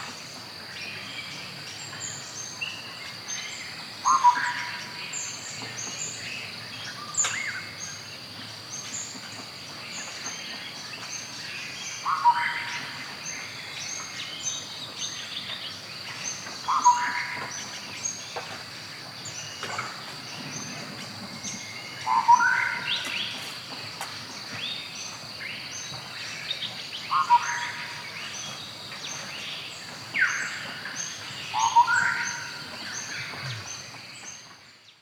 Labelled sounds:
White-browed Scimitar Babbler (Pomatorhinus schisticeps)
- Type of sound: call